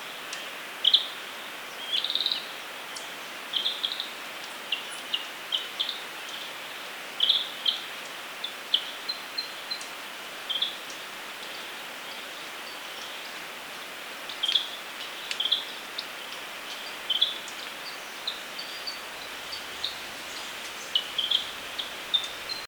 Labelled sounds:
Long-tailed Silky-flycatcher (Ptiliogonys caudatus)
- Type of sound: call